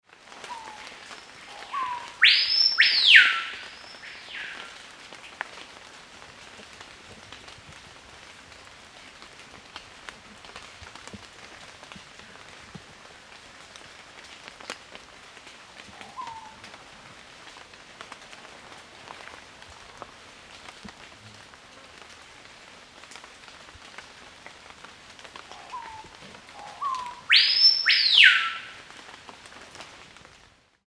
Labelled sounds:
Screaming Piha (Lipaugus vociferans)
- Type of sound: song
- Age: adult
- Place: Estação Ecológica de Murici, Alagoas, Brazil
- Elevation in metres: 110
- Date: 2019-10-18 09:30